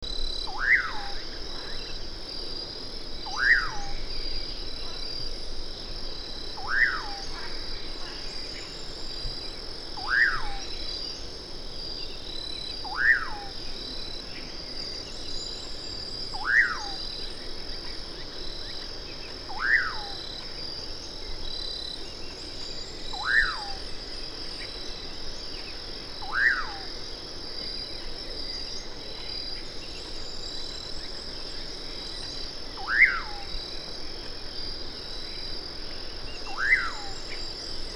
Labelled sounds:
Pauraque (Nyctidromus albicollis)
- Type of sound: song
- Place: Barinitas, Bolivar, Barinas, Venezuela
- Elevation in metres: 1400
- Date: 2009-02-18 07:00